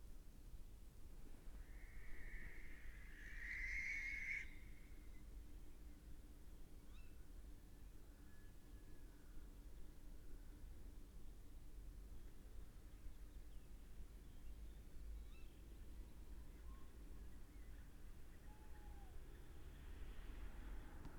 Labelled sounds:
Western Barn Owl (Tyto alba)
- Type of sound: call
- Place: Ryedale District (near Helperthorpe), North Yorkshire, England, United Kingdom
- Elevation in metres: 70
- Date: 2017-04-01 05:24
- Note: Barn owl territorial call ... not filtered ... parabolic ... recorded close to little owl nest ... background noise